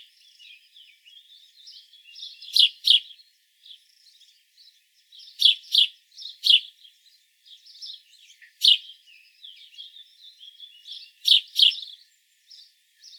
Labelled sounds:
House Sparrow (Passer domesticus)